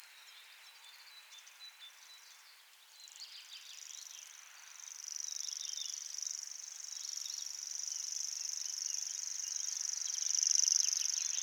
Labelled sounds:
Common Grasshopper Warbler (Locustella naevia)
- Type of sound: song
- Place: Kreisfreie Stadt Frankfurt am Main (near Frankfurt am Main), Darmstadt, Hessen, Germany
- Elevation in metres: 100
- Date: 2021-04-14 10:30